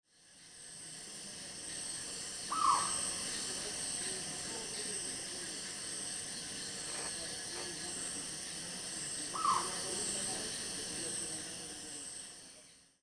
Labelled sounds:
Jungle Owlet (Glaucidium radiatum)
- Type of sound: call
- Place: Ernakulam, Kerala, India
- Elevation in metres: 40
- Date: 2014-12-02 21:30